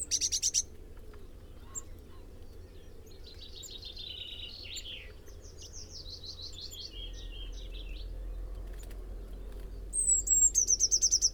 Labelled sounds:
Eurasian Blue Tit (Cyanistes caeruleus)